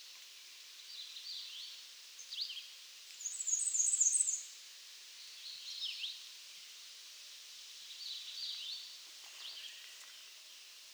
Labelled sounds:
Bay-breasted Warbler (Setophaga castanea)
- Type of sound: song